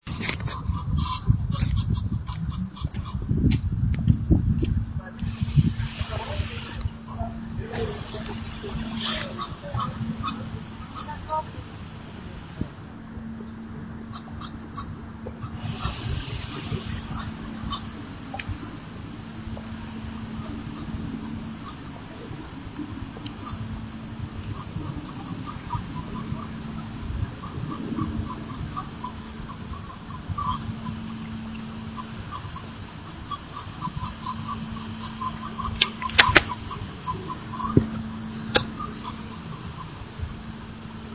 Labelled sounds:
Egyptian Goose (Alopochen aegyptiaca)
- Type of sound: call
- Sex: male
- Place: Frankfurt am Main, Darmstadt, Hessen, Germany
- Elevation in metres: 90
- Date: 2017-11-22 16:00
- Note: A breeding pair was seen and heard (only male) in the bank of the river. Recording distance was 10 meters. The cut was edited and filtered. Recording was done with cellphone, deficient sound quality